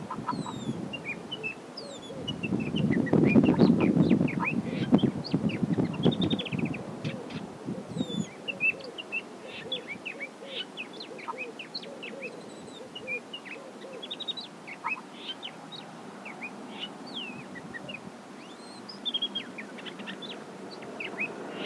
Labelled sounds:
Chestnut-vented Warbler (Curruca subcoerulea)
- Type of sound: song
- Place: Klerksdorp, Southern DC, North West, South Africa
- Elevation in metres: 1300
- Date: 2018-09-15 03:30
- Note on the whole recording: Bird on side of urban road warbling to himself